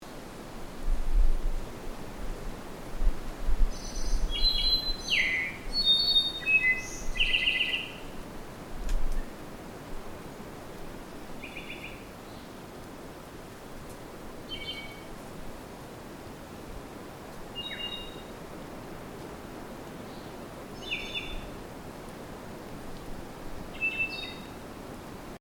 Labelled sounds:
Slate-colored Solitaire (Myadestes unicolor)
- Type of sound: song
- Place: RN Dipilto-Jalapa--Sendero Las Huellas del Mogoton (arriba del 1600 m), Nueva Segovia, Nicaragua
- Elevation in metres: 1900
- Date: 2016-06-13 07:00
- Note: Singing in ridgetop cloud forest adjacent to a heavily disturbed coffee plantation